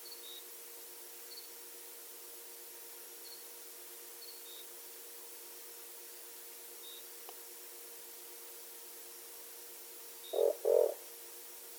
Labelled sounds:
Chaco Owl (Strix chacoensis)
- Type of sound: song